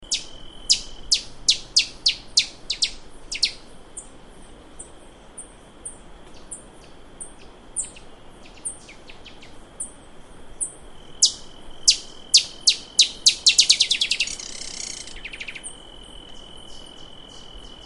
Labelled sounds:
Common Bush Tanager (Chlorospingus flavopectus)
- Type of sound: song
- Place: LSU Trail, Bosque de Proteccion Alto Mayo, San Martin, Peru
- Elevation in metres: 2100
- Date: 2011-05-17 17:42
- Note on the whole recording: Crepuscular song, from the high campsite along the trail. habitat is humid montane primary forest